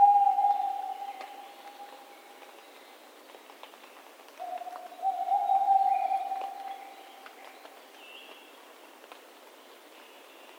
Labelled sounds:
Tawny Owl (Strix aluco)
- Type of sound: song